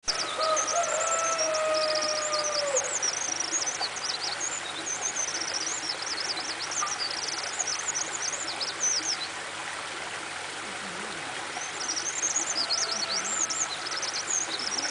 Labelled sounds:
Eurasian Wren (Troglodytes troglodytes)
- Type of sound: song
- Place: Yaan Shi, Sichuan Sheng, China
- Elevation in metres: 1300
- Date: 2015-03-13 07:30